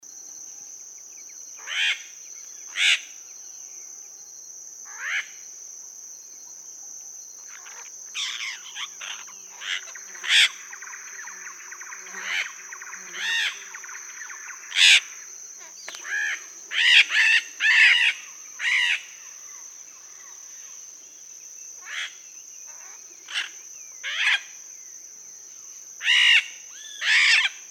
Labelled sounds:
Golden-collared Macaw (Primolius auricollis)
- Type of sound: call
- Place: Aquidauana, MS. Fazenda Aguapé, Brazil
- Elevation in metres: 128
- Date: 2004-07-16 06:58
- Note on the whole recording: Cerrado converted to pasture with scattered trees. Two birds, perched, were joined by two others and then all four flew off